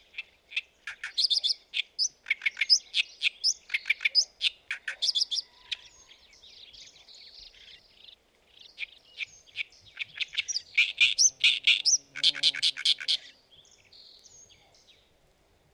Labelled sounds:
Oriental Reed Warbler (Acrocephalus orientalis)
- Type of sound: song